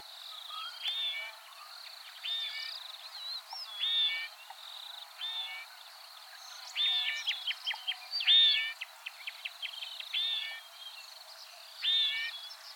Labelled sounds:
Cape Longclaw (Macronyx capensis)
- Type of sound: call
- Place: City of Matlosana (near Dominion Reefs), Southern DC, North West, South Africa
- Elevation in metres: 1500
- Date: 2021-01-23 07:30
- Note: Calling from wetland